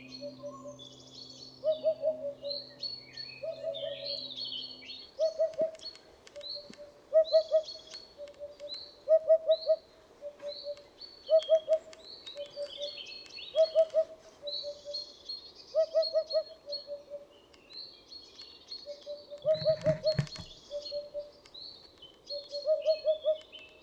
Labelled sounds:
Eurasian Hoopoe (Upupa epops)